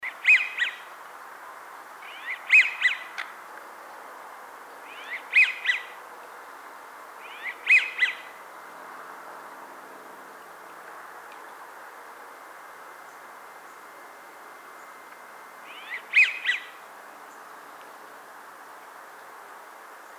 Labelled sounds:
American Wigeon (Mareca americana)
- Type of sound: call
- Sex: male
- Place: Sweetwater Wetlands, Pima County, Arizona, United States
- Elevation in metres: 700
- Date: 2017-12-24 10:05